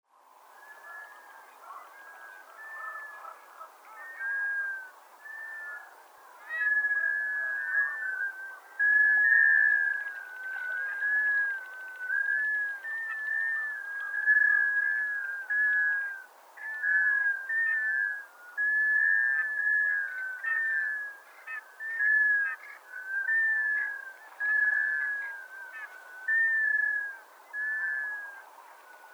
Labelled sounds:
Black Scoter (Melanitta americana)
- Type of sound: call
- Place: Les Escoumins, La Haute-Côte-Nord, Québec, Canada
- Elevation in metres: 0
- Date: 2015-05-16 06:48
- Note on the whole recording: Several small groups of 5-10 individuals (mostly males). Habitat: rocky coastline, mud flats